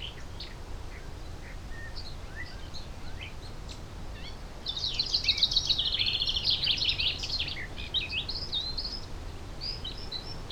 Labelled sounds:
Common Chaffinch (Fringilla coelebs)
- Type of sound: song